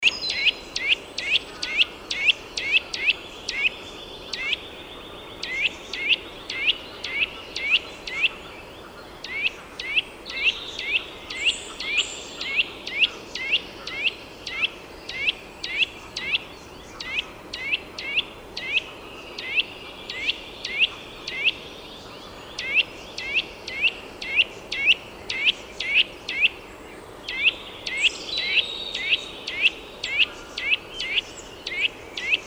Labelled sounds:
Eurasian Nuthatch (Sitta europaea)
- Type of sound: call
- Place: Lonnekerberg-West, Enschede, Overijssel, Netherlands
- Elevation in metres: 50
- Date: 2019-03-23 07:39